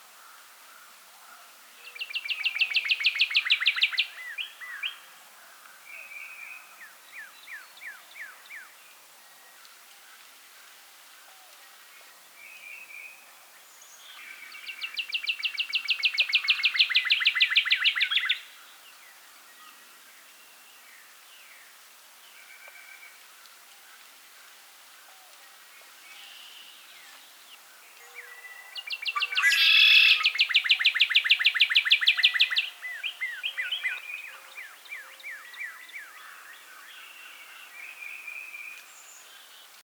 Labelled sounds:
Northern Cardinal (Cardinalis cardinalis)
- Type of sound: song